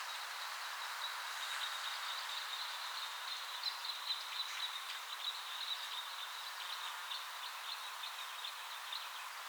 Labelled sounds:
Red Crossbill (Loxia curvirostra)
- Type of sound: call
- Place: Baikal Ringing Station, Tankhoy, Irkutsk, Russian Federation
- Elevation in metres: 440
- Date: 2018-06-06 13:04